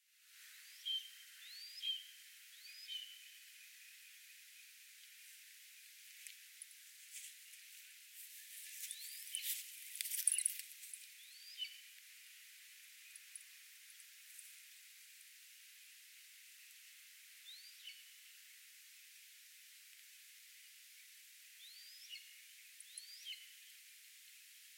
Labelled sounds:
Blue Jay (Cyanocitta cristata)
- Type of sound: call
- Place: Peterborough, Peterborough County, Ontario, Canada
- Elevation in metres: 220
- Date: 2015-04-29 06:00
- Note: When I heard this I had no clue what it was and thought it must be something interesting. Almost sounded like a BOP...but I am pretty sure this is only a Blue Jay. I pushed through some brush to get a better look and all I saw was a Blue Jay take off. After that the call stopped. No other birds in recording people and their dog with a bell can be heard. I did put a high pass filter on this recording